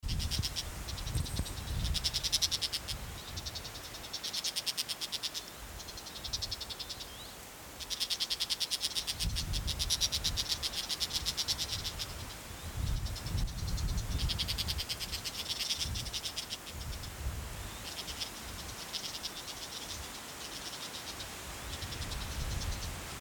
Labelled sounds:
Woodchat Shrike (Lanius senator)
- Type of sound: call
- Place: Sierra de Béjar (near Valdehijaderos), Salamanca, Castile and León, Spain
- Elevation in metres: 750
- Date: 2022-07-03 13:00